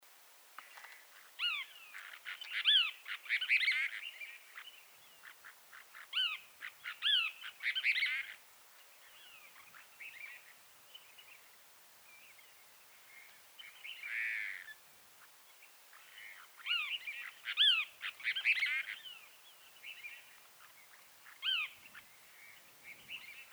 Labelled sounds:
Cassin's Kingbird (Tyrannus vociferans)
- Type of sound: dawn song
- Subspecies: vociferans
- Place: Portal, Arizona, United States
- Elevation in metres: 1400
- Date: 2009-05-13 04:35